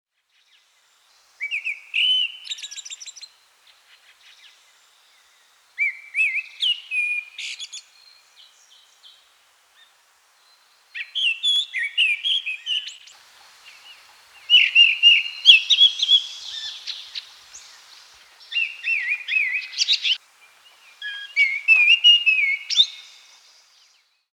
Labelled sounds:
Grey-winged Blackbird (Turdus boulboul)
- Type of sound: song
- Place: Shogran, Pakistan
- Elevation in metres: 2100
- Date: 2001-06-09